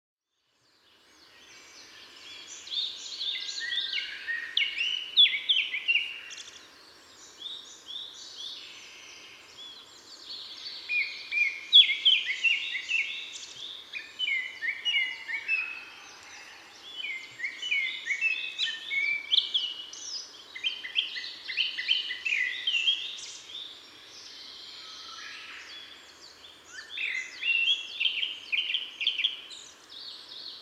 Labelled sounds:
Japanese Thrush (Turdus cardis)
- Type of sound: song
- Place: Karuizawa forest, Nagano Prefecture, Japan
- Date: 2015-05-18 8:00